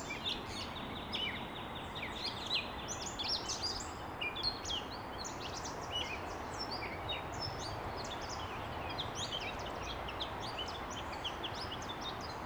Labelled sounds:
Grey Catbird (Dumetella carolinensis)
- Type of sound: song